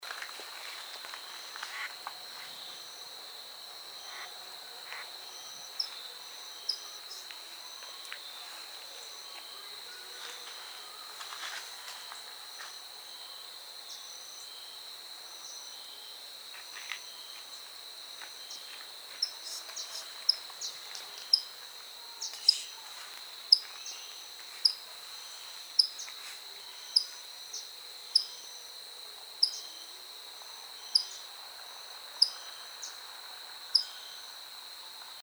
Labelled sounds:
Scissor-tailed Nightjar (Hydropsalis torquata)
- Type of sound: call, song
- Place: Tambo Mission School, Santa Cruz dept., Bolivia
- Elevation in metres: 1600
- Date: 2013-09-11 18:30
- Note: Vocalizations from a male, first circling us in response to playback while giving gruff 'wrrt' calls, then flying back behind some bushes, perching on ground and giving 'tink' song. Deciduous desert thorn scrub. Still light enough to see color